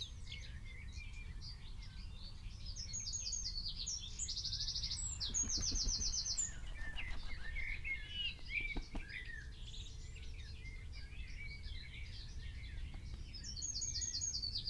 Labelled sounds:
Common Blackbird (Turdus merula)